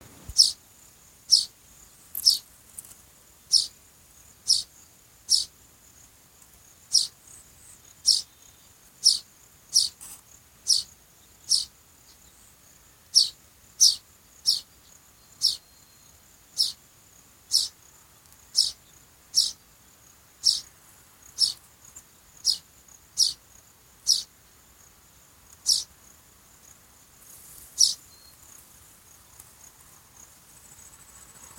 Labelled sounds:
Streaked Weaver (Ploceus manyar)
- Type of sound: begging call, call
- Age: nestling
- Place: Chennai, Kanchipuram, Tamil Nadu, India
- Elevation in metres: 10
- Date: 2020-10-02 10:00